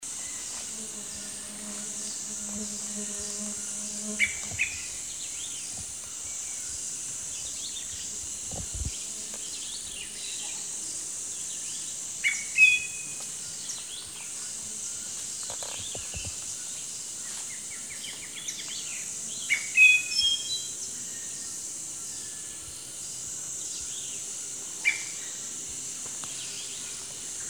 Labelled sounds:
Lawrence's Thrush (Turdus lawrencii)
- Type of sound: call
- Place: Yasuni NP at Parakeet Lick, Orellana, Ecuador
- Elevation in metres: 250
- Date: 2007-02-15 13:15
- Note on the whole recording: Response to playback from a bird in terra firme. Overhead about 35m up in subcanopy. Response to recordings of call note. Probably a male (yellow bill)